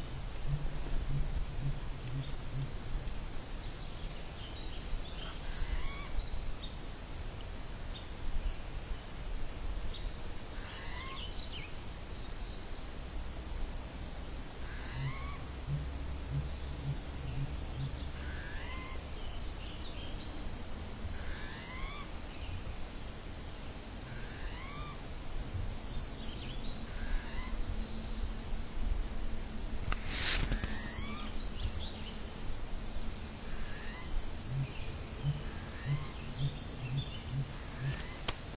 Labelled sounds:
Sooty Grouse (Dendragapus fuliginosus)
- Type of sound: song